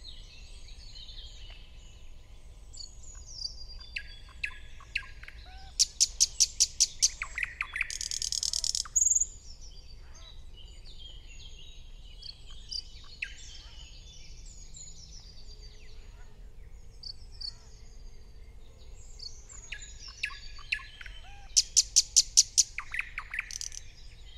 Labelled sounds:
Thrush Nightingale (Luscinia luscinia)
- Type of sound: song